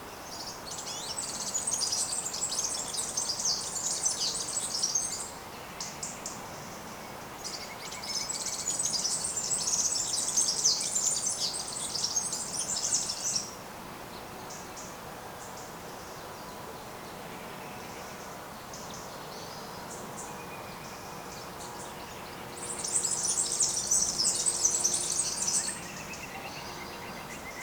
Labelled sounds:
European Serin (Serinus serinus)
- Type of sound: call, song
- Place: Vila Nova de Cacela (near Tavira), Vila Real de Santo António, Faro, Portugal
- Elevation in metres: 0
- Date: 2019-02-04 17:37